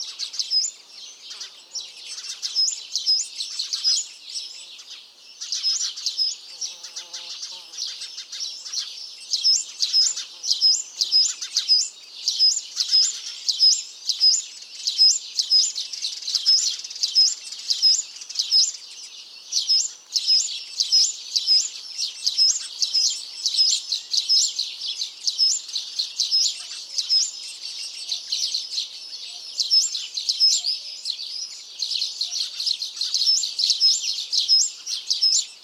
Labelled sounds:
Spanish Sparrow (Passer hispaniolensis)